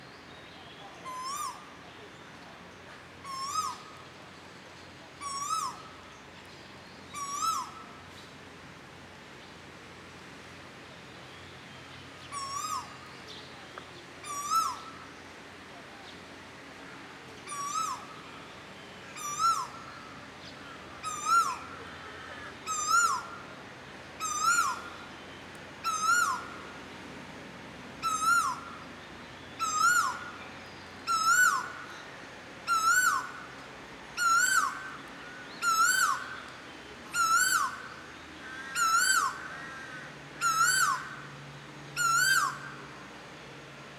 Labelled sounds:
Asian Koel (Eudynamys scolopaceus)
- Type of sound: song
- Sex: male
- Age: adult
- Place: Bangkok, Bang Lamphu, Park around Phra Sumen Fort, Thailand
- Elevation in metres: 0
- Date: 2013-02-02 13:32